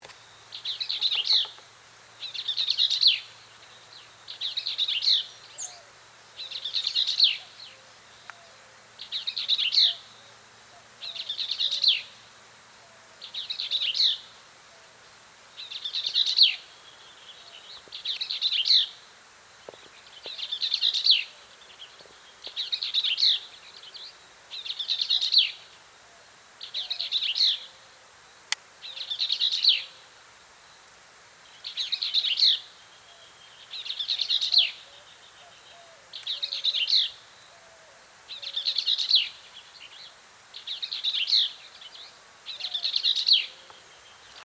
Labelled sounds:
Bell's Vireo (Vireo bellii)
- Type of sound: song
- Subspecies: arizonae
- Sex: male
- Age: adult
- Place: Cibola National Wildlife Refuge (near Cibola), La Paz County, Arizona, United States
- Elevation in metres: 70
- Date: 2020-04-22 09:00
- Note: About 10m away in mixed mesquite and cottonwood stand